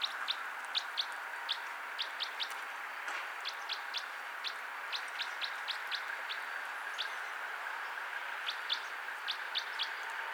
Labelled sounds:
Red Crossbill (Loxia curvirostra)
- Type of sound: call